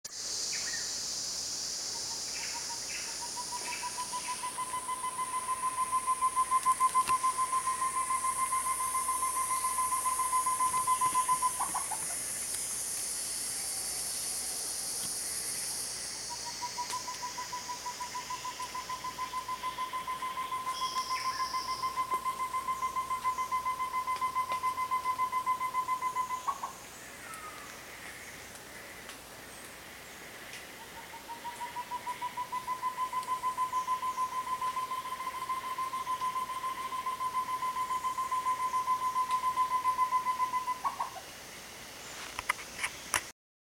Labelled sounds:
Short-tailed Antthrush (Chamaeza campanisona)
- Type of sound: song
- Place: Reserva Natural Salto Morato, Guaraqueçaba, Paraná, Brazil
- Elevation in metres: 30
- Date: 2015-12-13 09:00